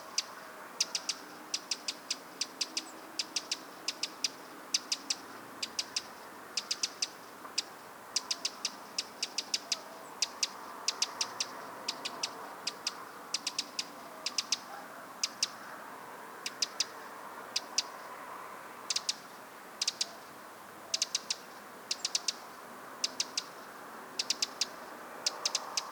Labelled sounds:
Eurasian Wren (Troglodytes troglodytes)
- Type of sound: alarm call